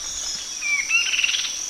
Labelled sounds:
Grey-hooded Babbler (Cyanoderma bicolor)
- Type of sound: call
- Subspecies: bicolor
- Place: Tabin Wildlife Preserve, Lahad Datu, Sabah, Malaysia
- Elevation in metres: 280
- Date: 2013-08-24 12:30